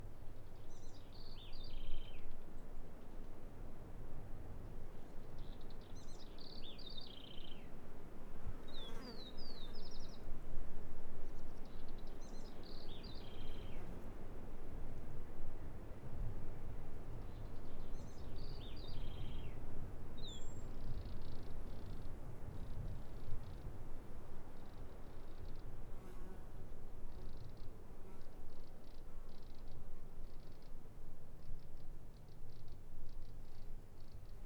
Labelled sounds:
Rufous-collared Sparrow (Zonotrichia capensis)
- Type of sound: call, song
- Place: Lago Argentino Department, Santa Cruz Province, Argentina
- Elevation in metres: 900
- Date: 2017-12-06 11:30